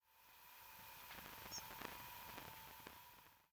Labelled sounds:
Spotted Flycatcher (Muscicapa striata)
- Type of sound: nocturnal flight call
- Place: Cassen, Landes, Nouvelle-Aquitaine, France
- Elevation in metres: 50
- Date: 2020-08-07 04:35
- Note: high pass filter (2000 Hz, 12db), fade in fade out, amplification +15 db